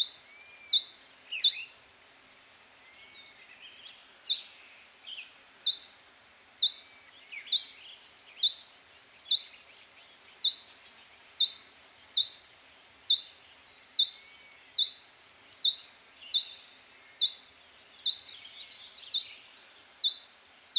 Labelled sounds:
Hutton's Vireo (Vireo huttoni)
- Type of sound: song